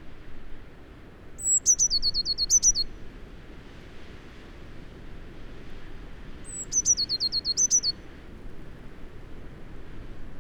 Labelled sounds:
Eurasian Blue Tit (Cyanistes caeruleus)
- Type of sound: call